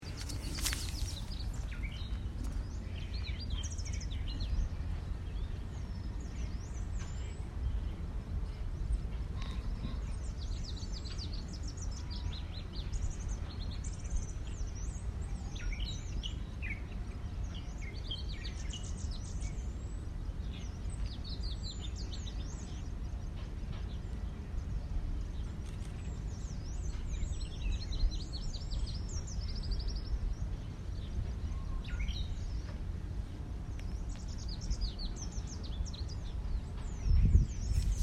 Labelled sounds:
Pallas's Leaf Warbler (Phylloscopus proregulus)
- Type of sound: song
- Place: 如东小洋口防风林, China
- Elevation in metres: -10
- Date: 2019-04-20 07:30